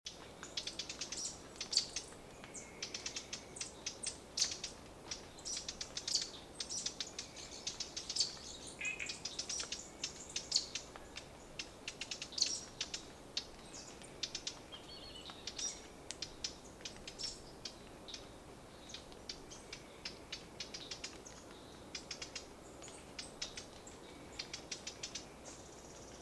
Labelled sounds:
Grey-breasted Wood Wren (Henicorhina leucophrys)
- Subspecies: leucophrys